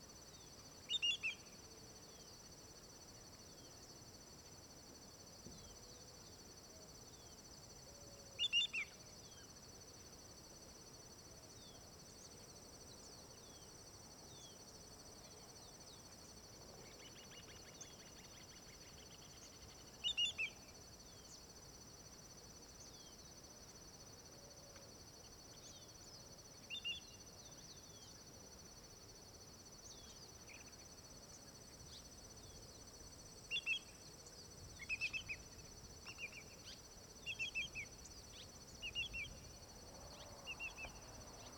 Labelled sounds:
Greater Yellowlegs (Tringa melanoleuca)
- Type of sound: call
- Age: adult
- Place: Cañada de las Ovejas, Colón, Entre Ríos, Argentina
- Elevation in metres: 30
- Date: 2022-10-10 17:00